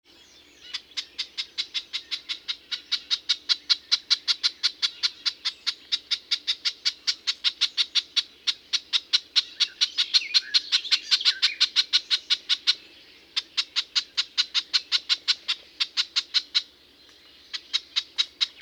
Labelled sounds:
Garden Warbler (Sylvia borin)
- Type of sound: alarm call
- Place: Kilja, Såtenäs, Västra Götaland, Sweden
- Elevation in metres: 50
- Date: 2014-06-10 05:07